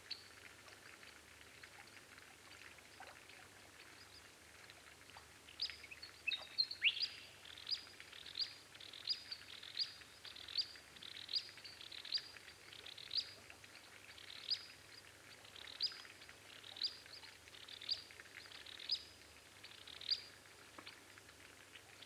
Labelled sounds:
Black-fronted Dotterel (Elseyornis melanops)
- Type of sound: call